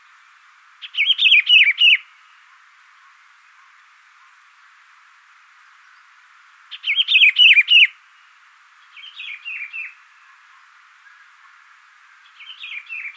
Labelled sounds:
Rufous-browed Peppershrike (Cyclarhis gujanensis)
- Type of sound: song
- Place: Rumi Wilco, Vilcabamba, Loja, Ecuador
- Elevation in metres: 1500
- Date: 2015-01-06 09:30